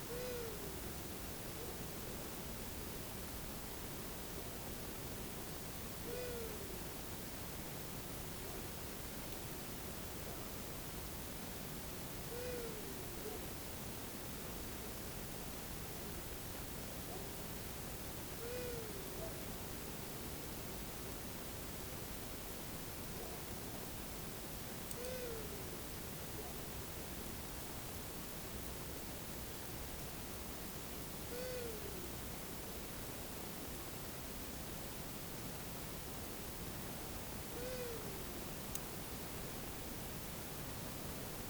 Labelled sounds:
Long-eared Owl (Asio otus)